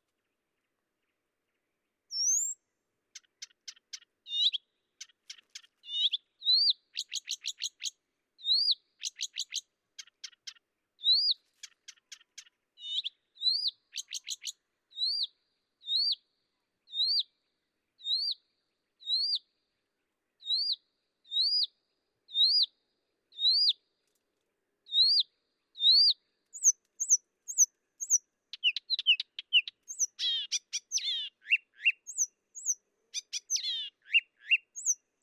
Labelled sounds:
Blyth's Reed Warbler (Acrocephalus dumetorum)
- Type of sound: song